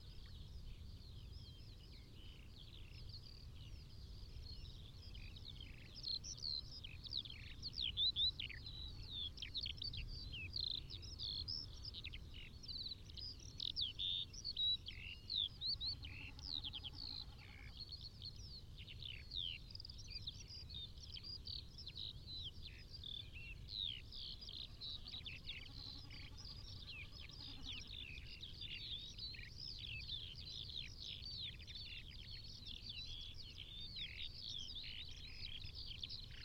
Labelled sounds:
Common Snipe (Gallinago gallinago)
- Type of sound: drumming, flight call, song
- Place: Belmullet, Mayo, County Mayo, Ireland
- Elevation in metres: 10
- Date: 2022-06-06 23:30